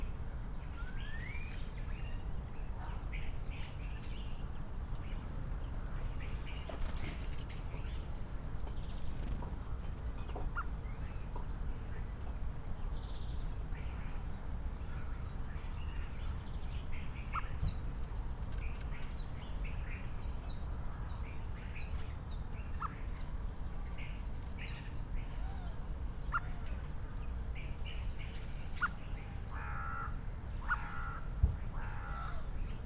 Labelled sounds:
Dunnock (Prunella modularis)
- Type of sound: call
- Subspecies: occidentalis
- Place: Ryedale District, (near Helperthorpe), North Yorkshire, England, United Kingdom
- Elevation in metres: 80
- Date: 2020-01-04 08:19